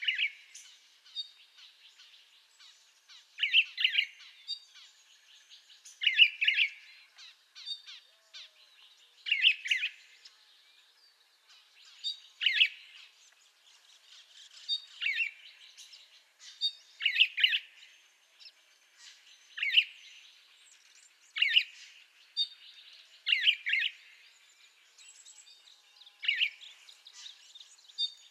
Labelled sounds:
Crissal Thrasher (Toxostoma crissale)
- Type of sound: call